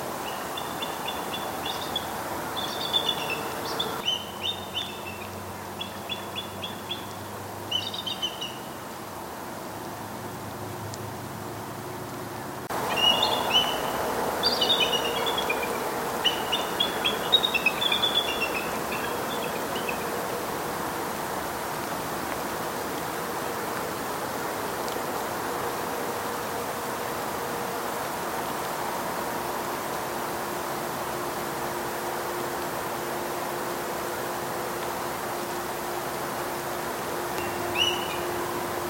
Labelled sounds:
Bald Eagle (Haliaeetus leucocephalus)
- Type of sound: call, flight call
- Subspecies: washingtoniensis
- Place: Croton Point Park, Croton-on-Hudson, Westchester County, New York, United States
- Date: 2014-03-12 16:35
- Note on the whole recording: Three cuts of the same birds pasted together; Two juveniles and an adult chasing each other